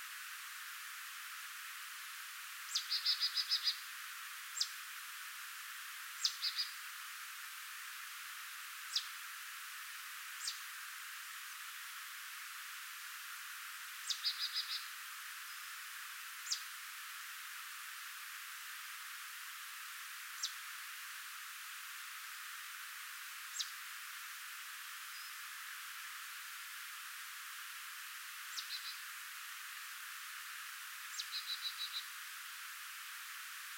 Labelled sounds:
Marsh Tit (Poecile palustris)
- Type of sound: call